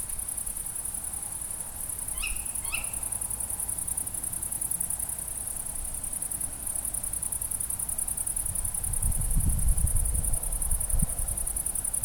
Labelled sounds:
Tawny Owl (Strix aluco)
- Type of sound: flight call